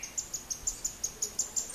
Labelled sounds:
Sick's Swift (Chaetura meridionalis)
- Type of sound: flight call, song
- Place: Getúlio Vargas, Getúlio Vargas, Rio Grande do Sul, Brazil
- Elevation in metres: 700
- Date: 2014-09-07 12:58